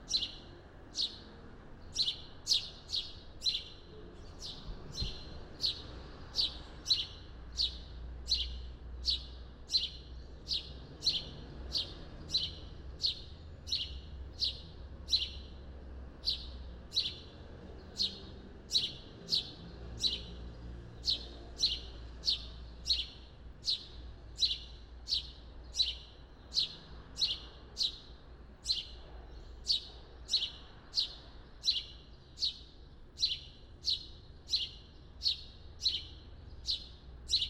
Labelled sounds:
House Sparrow (Passer domesticus)
- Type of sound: song
- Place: Tepic, Tepic, Nayarit, Mexico
- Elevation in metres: 950
- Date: 2020-06-18 07:30